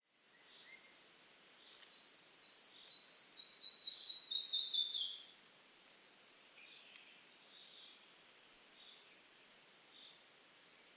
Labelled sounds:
Red-breasted Flycatcher (Ficedula parva)
- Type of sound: song
- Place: Gmina Szczytna (near Kudowa-Zdrój), Kłodzko County, Lower Silesian Voivodeship, Poland
- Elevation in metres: 750
- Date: 2022-05-18 14:10